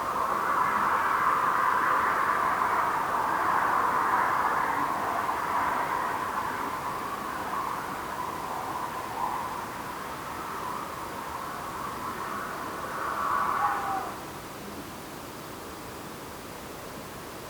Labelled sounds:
Tawny Owl (Strix aluco)
- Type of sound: song